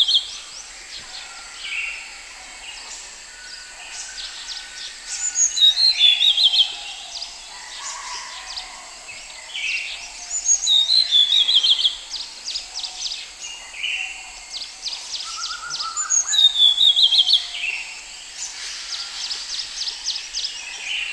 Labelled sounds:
Blue-throated Blue Flycatcher (Cyornis rubeculoides)